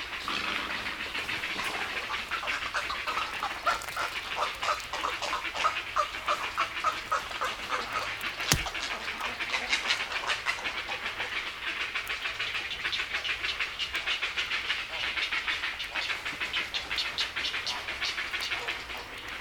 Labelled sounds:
Grey Heron (Ardea cinerea)